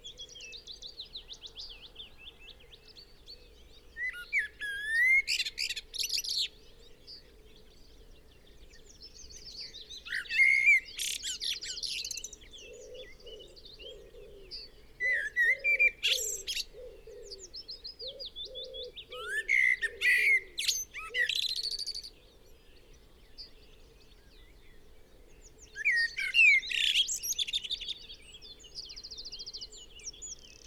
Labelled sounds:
Common Blackbird (Turdus merula)
- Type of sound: song